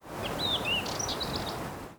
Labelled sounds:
Spectacled Warbler (Curruca conspicillata)
- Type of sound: song
- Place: Table de Jugurtha, Qalat -As-Sanan, El Kef, Tunisia
- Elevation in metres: 1200
- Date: 2016-02-22 10:05